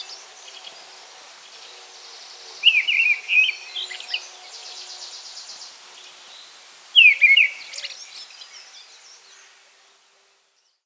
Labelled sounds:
Mistle Thrush (Turdus viscivorus)
- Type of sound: song